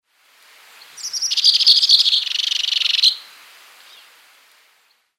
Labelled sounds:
Greenish Yellow Finch (Sicalis olivascens)
- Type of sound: song
- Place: Putre, Las Vicunas, I Region, Chile
- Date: 2002-11-02